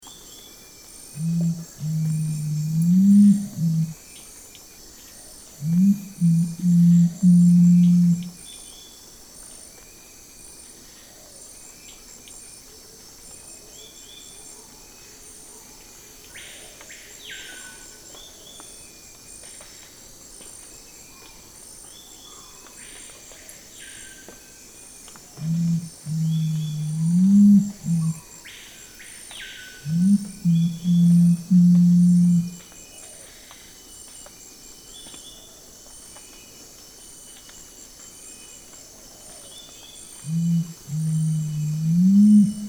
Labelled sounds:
Salvin's Curassow (Mitu salvini)
- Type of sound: song
- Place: Yasuní Research Station, Parque Nacional Yasuní, Orellana, Ecuador
- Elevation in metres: 250
- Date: 2011-01-10 10:00